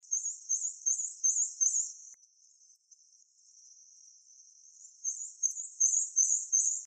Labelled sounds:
Black-and-white Warbler (Mniotilta varia)
- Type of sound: song
- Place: Forth Hood, Texas, United States
- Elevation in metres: 280
- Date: 2010-05-23 10:30